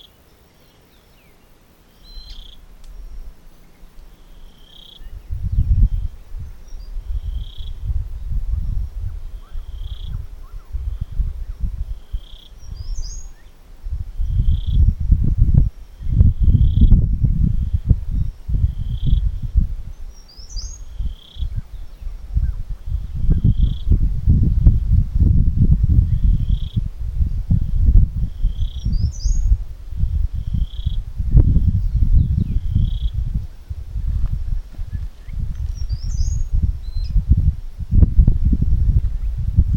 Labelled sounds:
Northern Beardless Tyrannulet (Camptostoma imberbe)
- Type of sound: call